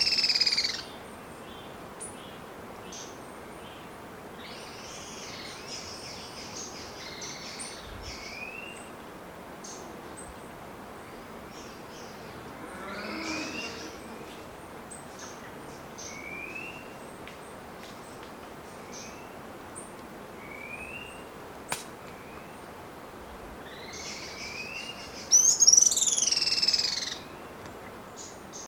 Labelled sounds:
White-banded Tyrannulet (Mecocerculus stictopterus)
- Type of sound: call?